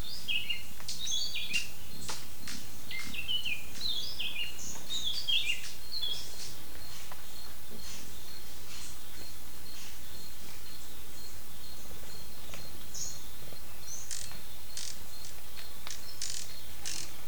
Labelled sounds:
Grey-breasted Wood Wren (Henicorhina leucophrys)
- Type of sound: song